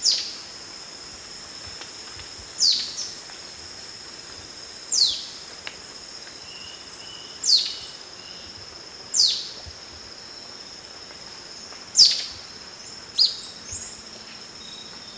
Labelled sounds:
Fulvous Shrike-Tanager (Lanio fulvus)